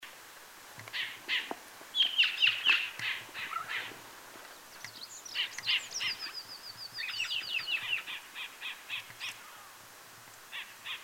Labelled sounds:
Red-fronted Rosefinch (Carpodacus puniceus)
- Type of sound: call, song
- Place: Kanda Shan pass, Nangqian, Qinghai, China
- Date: 2019-07-13 07:30